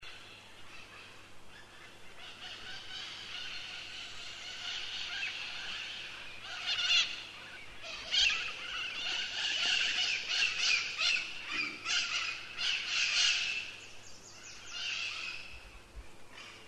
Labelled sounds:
Mitred Parakeet (Psittacara mitratus)
- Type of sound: flight call
- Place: Gocta, near Chachapoyas, Amazonas, Peru
- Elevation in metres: 1600
- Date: 2006-05-26 10:30